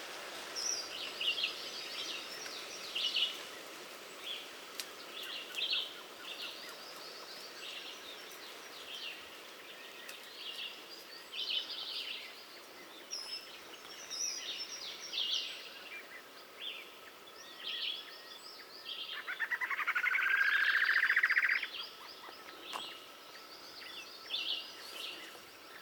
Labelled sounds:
Pectoral Antwren (Herpsilochmus pectoralis)
- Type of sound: song